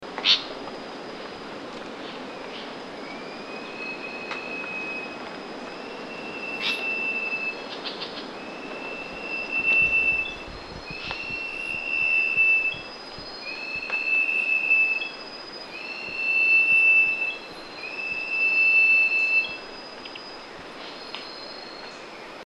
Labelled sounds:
Solomons Monarch (Symposiachrus barbatus)
- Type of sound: call, song
- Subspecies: barbatus
- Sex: male
- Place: c2km SW of Tiratonga, Isabel Province, Solomon Islands
- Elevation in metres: 650
- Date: 2015-09-24 06:20
- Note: Pair, seemed to be the male vocalising